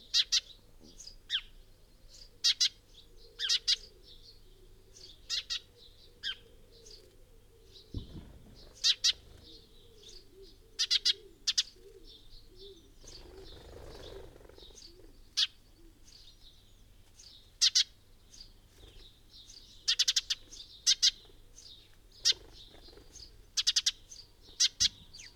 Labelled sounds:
Eurasian Tree Sparrow (Passer montanus)
- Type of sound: call